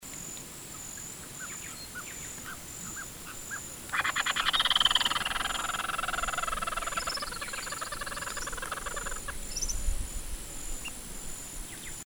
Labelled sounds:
Grey-breasted Crake (Laterallus exilis)
- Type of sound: song
- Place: Finca Las Delicias - Valparaíso, Caquetá, Colombia
- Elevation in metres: 240
- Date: 2021-04-03 15:00